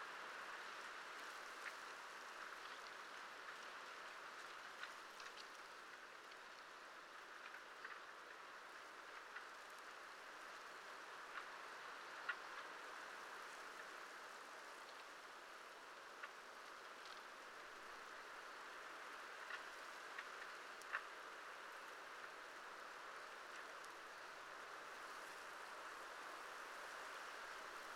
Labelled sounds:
Grey-headed Woodpecker (Picus canus)
- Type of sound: call